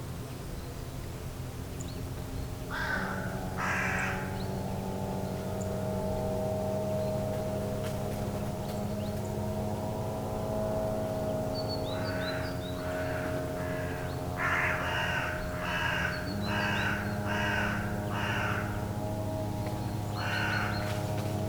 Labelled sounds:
Hooded Crow (Corvus cornix)
- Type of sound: alarm call